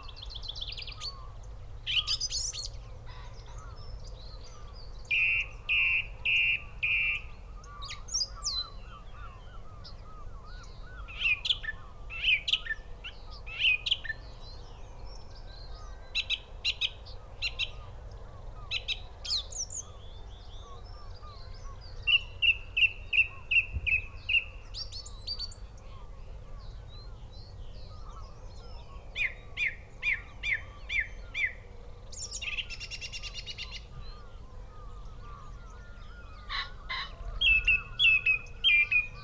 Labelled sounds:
Song Thrush (Turdus philomelos)
- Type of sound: song